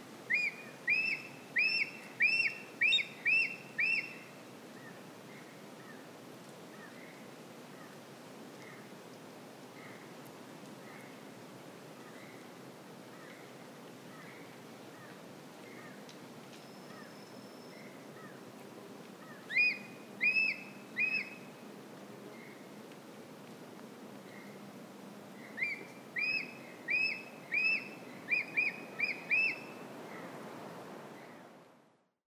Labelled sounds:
Black Hawk-Eagle (Spizaetus tyrannus)
- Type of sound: begging call